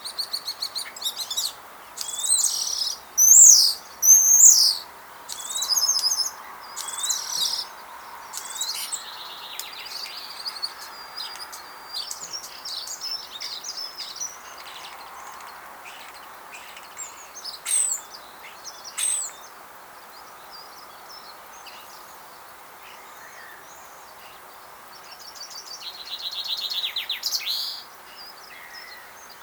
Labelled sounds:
Common Starling (Sturnus vulgaris)